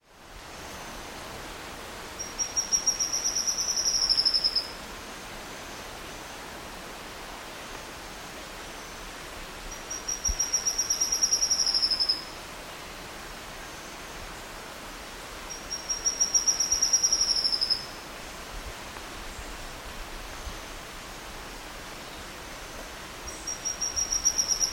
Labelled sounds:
Roraiman Antbird (Myrmelastes saturatus)
- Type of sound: song
- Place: La Escalera, Bolívar, Venezuela
- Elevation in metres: 1400
- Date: 2008-02-12 00:00